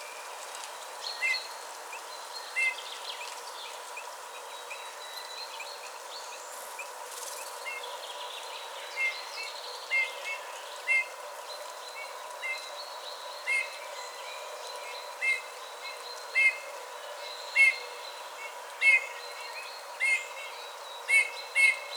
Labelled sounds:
Eurasian Bullfinch (Pyrrhula pyrrhula)
- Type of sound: call